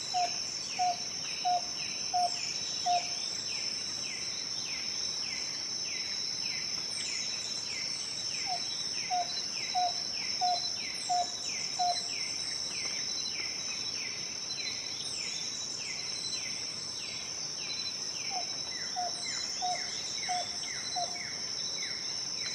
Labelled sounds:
White-lored Antpitta (Hylopezus fulviventris)
- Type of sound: song